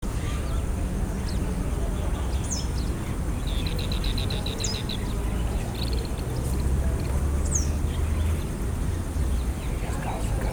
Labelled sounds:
Asian Green Bee-eater (Merops orientalis)
- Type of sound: call
- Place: Bardez (near Calangute), North Goa, Goa, India
- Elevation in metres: 10
- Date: 2014-11-23 17:30
- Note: small bird in the crown